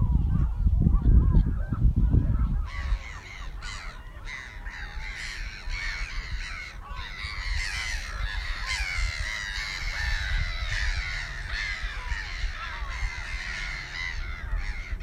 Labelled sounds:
Grey-headed Gull (Chroicocephalus cirrocephalus)